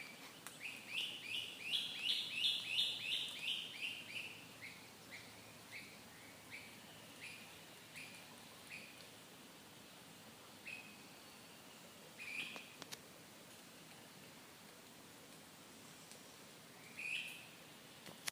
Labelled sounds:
Great Crested Flycatcher (Myiarchus crinitus)
- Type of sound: call
- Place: Felton, Kent County, Delaware, United States
- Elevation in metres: 10
- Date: 2016-05-07 16:00
- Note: I'm nearly certain that this is a Great-crested flycatcher. I'm putting it on here as a mystery recording simply because I did not see the bird to confirm it, and I have never heard this call before. If someone could confirm it that would be great!